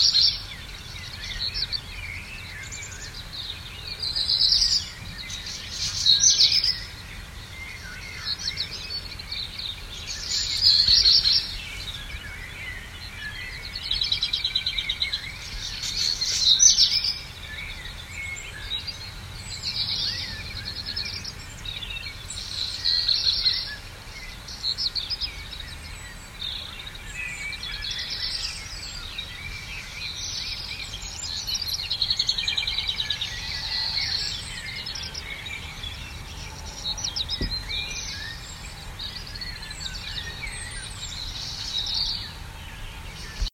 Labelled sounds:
Black Redstart (Phoenicurus ochruros)
- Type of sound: song